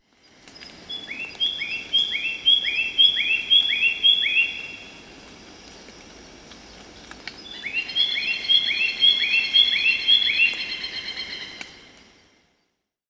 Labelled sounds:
Leaden Flycatcher (Myiagra rubecula)
- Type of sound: song
- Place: Dharug National Park (near Gunderman), New South Wales, Australia
- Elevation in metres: 220
- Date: 2013-11-09 06:00
- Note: Pre-dawn song phrase